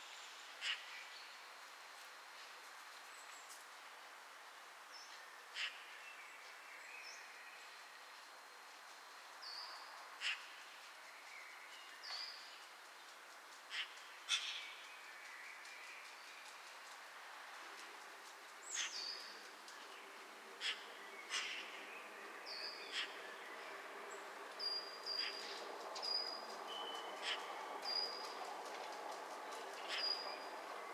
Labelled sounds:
Coal Tit (Periparus ater)
- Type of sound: alarm call
- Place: Versailles, Yvelines, Île-de-France, France
- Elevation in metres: 110
- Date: 2018-05-02 06:30